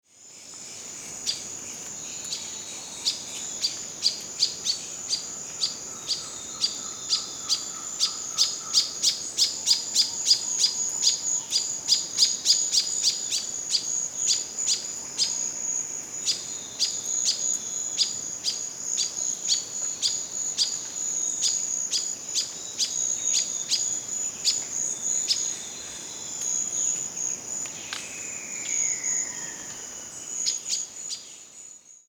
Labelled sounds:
Collared Gnatwren (Microbates collaris)
- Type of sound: alarm call
- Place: French Guiana Maripasoula, Grand Inini, French Guiana
- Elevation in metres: 90
- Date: 2011-09-30